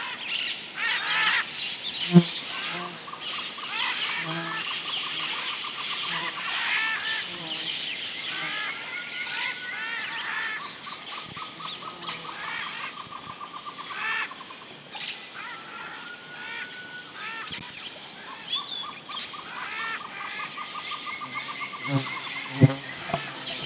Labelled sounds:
Blue-and-yellow Macaw (Ara ararauna)
- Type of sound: song